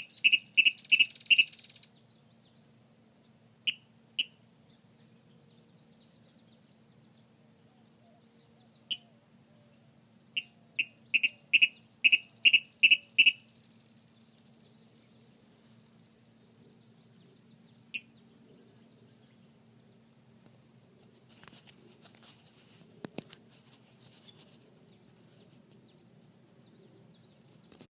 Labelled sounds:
Virginia Rail (Rallus limicola)
- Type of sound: call